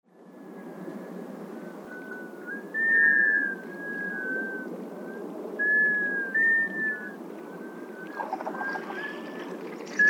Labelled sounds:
Black Scoter (Melanitta americana)
- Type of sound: flight call, song
- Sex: male
- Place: Les Escoumins, La Haute-Côte-Nord, Québec, Canada
- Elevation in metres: 0
- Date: 2015-05-16 08:34
- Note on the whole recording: Several individuals in flight and song from a small group of 7 individuals (mostly males). Habitat: rocky coastline, mud flats